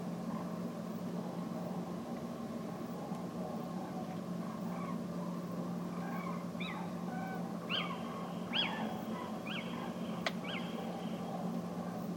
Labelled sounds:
Common Crane (Grus grus)
- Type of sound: flight call, nocturnal flight call
- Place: Dosolo (near Villastrada), Provincia di Mantova, Lombardia, Italy
- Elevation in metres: 20
- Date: 2019-10-26 00:00